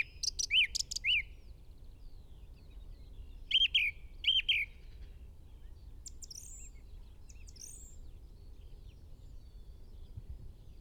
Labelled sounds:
Song Thrush (Turdus philomelos)
- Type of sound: song